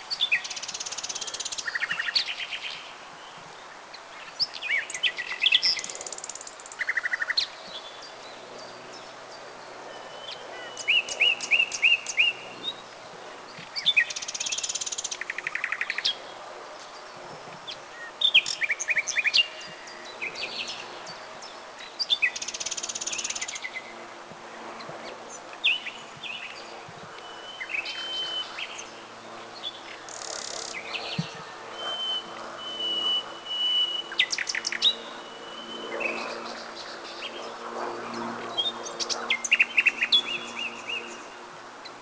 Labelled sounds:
Common Nightingale (Luscinia megarhynchos)
- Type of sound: song